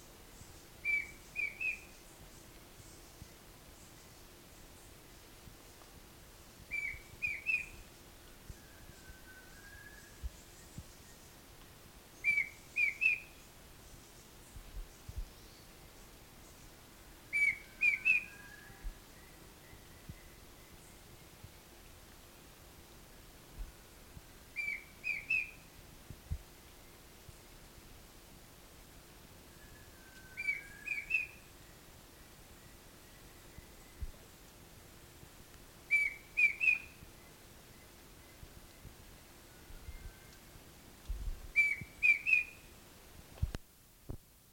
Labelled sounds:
Brown-banded Antpitta (Grallaria milleri)
- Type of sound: song